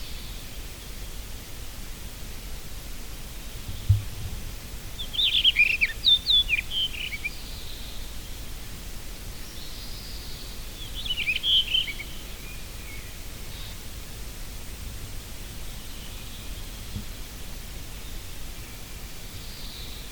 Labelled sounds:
Blue Rock Thrush (Monticola solitarius)
- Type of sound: song